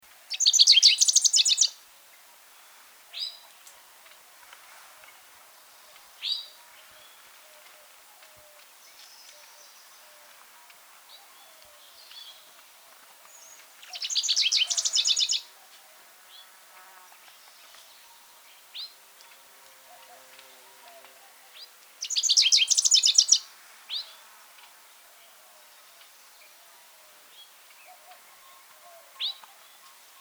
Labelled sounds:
Rufous-crowned Sparrow (Aimophila ruficeps)
- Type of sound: song
- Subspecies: sororia
- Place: Sierra Las Pirras, Baja California Sur, Mexico
- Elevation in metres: 1300
- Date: 2015-05-01 07:17